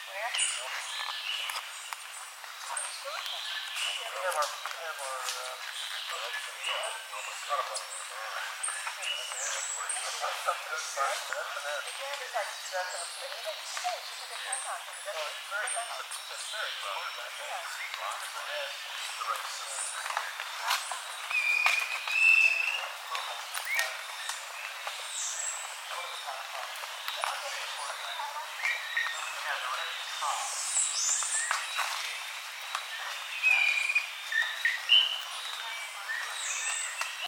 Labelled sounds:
Lesser Antillean Pewee (Contopus latirostris)
- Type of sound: song?